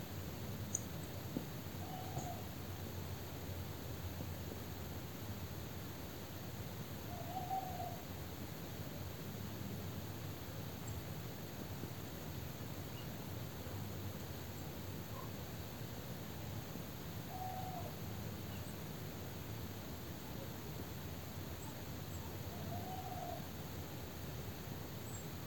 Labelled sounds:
Tawny Owl (Strix aluco)
- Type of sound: song
- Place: Gijón (near Deva), Asturias, Principado de Asturias, Spain
- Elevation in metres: 170
- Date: 2020-07-03 3:25
- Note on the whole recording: Grabado junto a bosque mixto